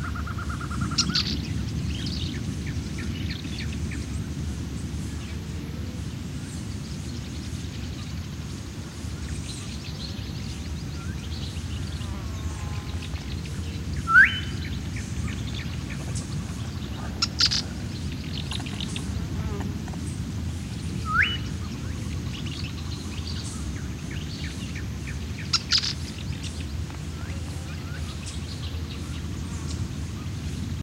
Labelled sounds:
Grey-and-white Tyrannulet (Pseudelaenia leucospodia)
- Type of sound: call